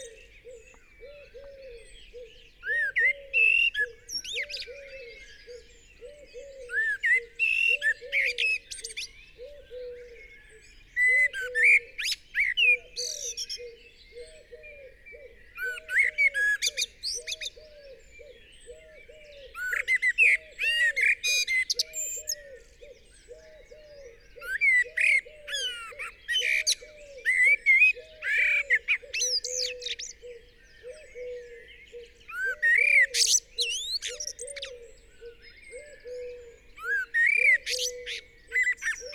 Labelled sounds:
Common Blackbird (Turdus merula)
- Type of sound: song
- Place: Ryedale District (near Helperthorpe), North Yorkshire, England, United Kingdom
- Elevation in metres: 80
- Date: 2017-04-07 05:38